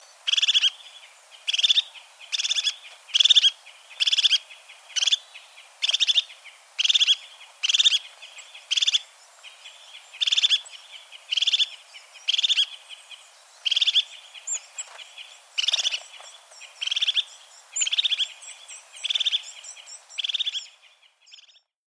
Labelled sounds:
European Crested Tit (Lophophanes cristatus)
- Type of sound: call
- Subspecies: mitratus
- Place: Flühli, Entlebuch, Obwalden, Switzerland
- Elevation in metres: 1400
- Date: 2016-12-12 15:00